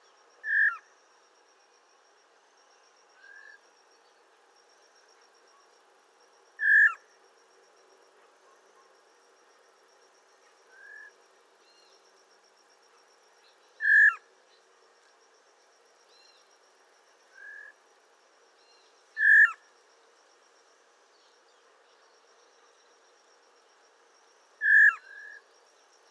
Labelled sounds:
Lesser Ground Cuckoo (Morococcyx erythropygus)